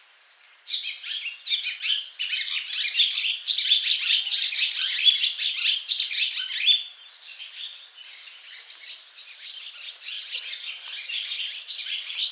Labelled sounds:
Barn Swallow (Hirundo rustica)
- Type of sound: song